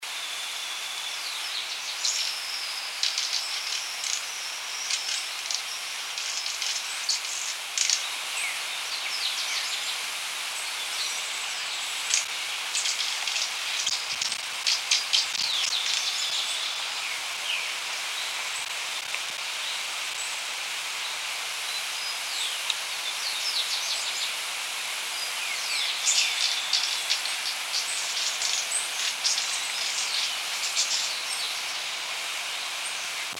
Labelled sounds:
Lesser Violetear (Colibri cyanotus)
- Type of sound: call
- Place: Laguna de Pedro Palo, Tena, Cundinamarca, Colombia
- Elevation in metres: 2100
- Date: 2000-03-18 08:51